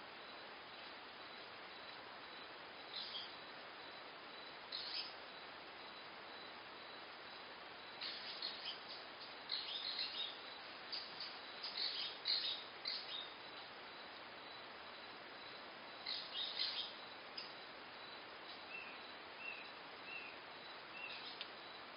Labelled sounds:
Crested Ant Tanager (Habia cristata)
- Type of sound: flight call